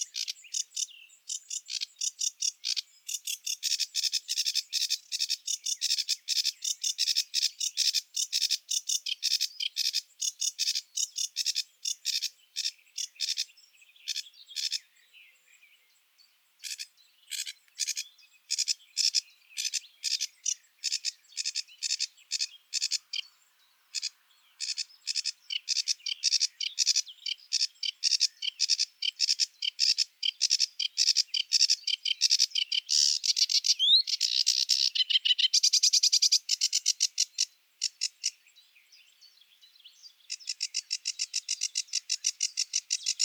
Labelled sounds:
Sedge Warbler (Acrocephalus schoenobaenus)
- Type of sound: song